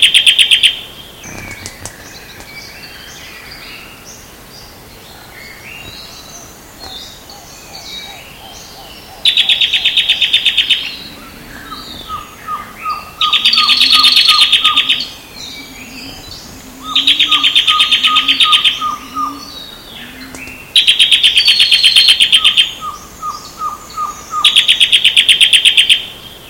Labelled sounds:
Bar-throated Apalis (Apalis thoracica)
- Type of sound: song